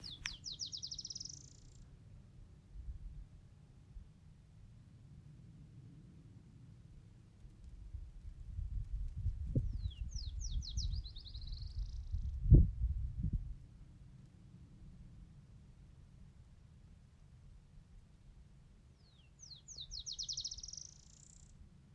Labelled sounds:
Black-chinned Sparrow (Spizella atrogularis)
- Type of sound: song
- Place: Camino a Los Humeros, Mexico
- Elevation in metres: 2800
- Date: 2022-07-09 10:30